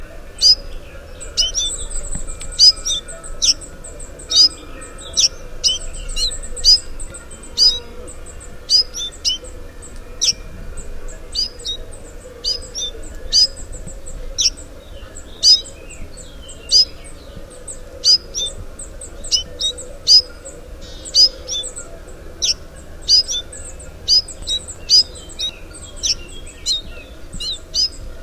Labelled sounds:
Citril Finch (Carduelis citrinella)
- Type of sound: call
- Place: Blumenstein, Thun, Bern, Switzerland
- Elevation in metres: 1500
- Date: 2003-07-09 10:00
- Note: 2 ad, 2 juv